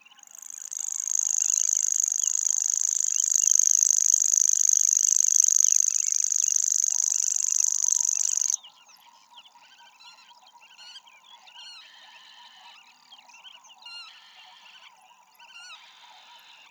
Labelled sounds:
Common Grasshopper Warbler (Locustella naevia)
- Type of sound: song